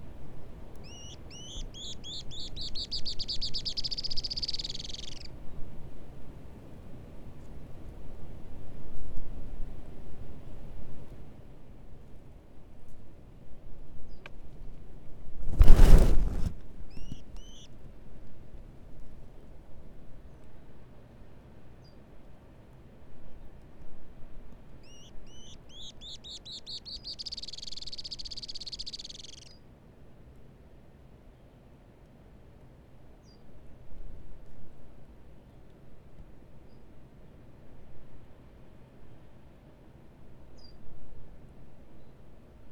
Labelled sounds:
Line-fronted Canastero (Asthenes urubambensis)
- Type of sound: song